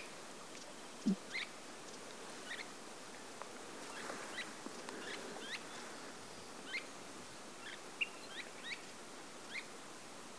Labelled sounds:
Nutting's Flycatcher (Myiarchus nuttingi)
- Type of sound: call